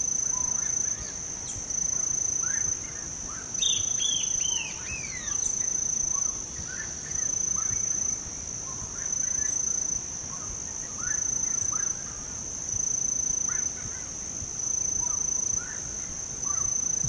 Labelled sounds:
Narrow-billed Woodcreeper (Lepidocolaptes angustirostris)